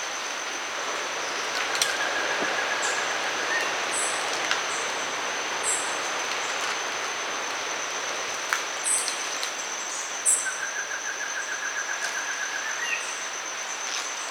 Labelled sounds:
Black-crowned Antshrike (Thamnophilus atrinucha)
- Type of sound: song